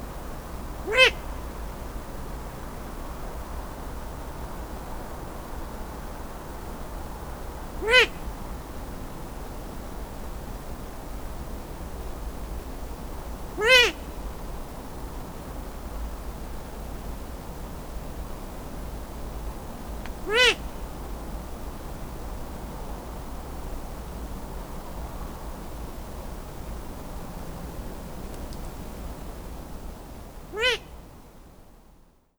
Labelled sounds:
Long-eared Owl (Asio otus)